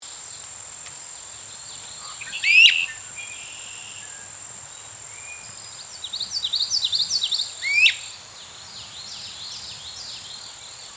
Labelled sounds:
Great Crested Flycatcher (Myiarchus crinitus)
- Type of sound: call
- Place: Tama (near Burlington), Des Moines, Iowa, United States
- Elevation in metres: 220
- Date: 2018-07-17 18:30
- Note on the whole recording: On edge of deciduous forest, about 20ft away